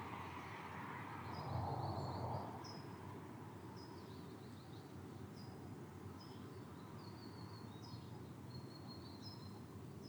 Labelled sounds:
Eurasian Blue Tit (Cyanistes caeruleus)
- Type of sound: call